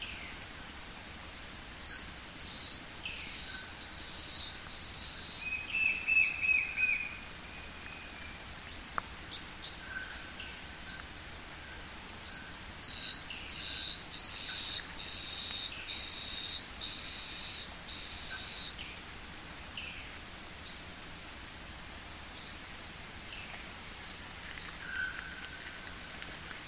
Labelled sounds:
Scaled Antbird (Drymophila squamata)
- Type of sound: song
- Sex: male
- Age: adult
- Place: São Francisco do Sul, Santa Catarina, Brazil
- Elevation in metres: 10
- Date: 2022-08-11 15:47